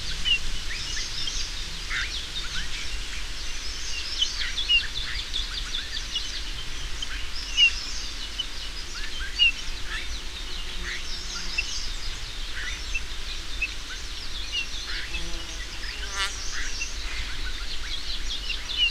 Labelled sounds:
Red-headed Bullfinch (Pyrrhula erythrocephala)
- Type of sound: call